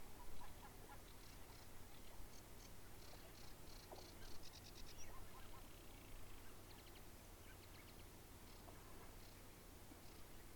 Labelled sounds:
Sedge Warbler (Acrocephalus schoenobaenus)
- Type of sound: flight call
- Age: adult
- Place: Arrondissement d'Abbeville (near Noyelles-sur-Mer), Somme, Hauts-de-France, France
- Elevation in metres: 10
- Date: 2021-05-03 00:53
- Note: An interesting recording, with a singing male witch could induce in error with a singing male of Baillon's Crake, at a certain distance